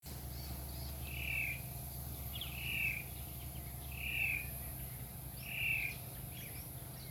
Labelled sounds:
Varied Triller (Lalage leucomela)
- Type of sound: song
- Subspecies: rufiventris
- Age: adult
- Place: East Point, Darwin Municipality, Northern Territory, Australia
- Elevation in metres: 20
- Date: 2021-10-10 12:29